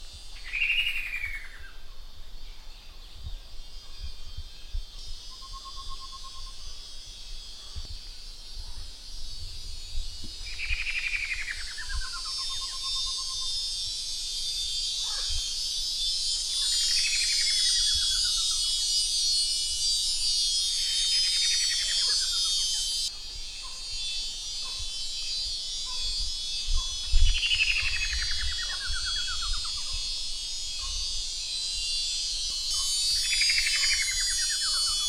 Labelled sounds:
Amazonian Barred Woodcreeper (Dendrocolaptes certhia)
- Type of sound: song
- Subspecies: concolor
- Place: Ipiranga do Norte, Mato Grosso. Rio verde, Brazil
- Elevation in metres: 340
- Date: 2021-10-10 05:00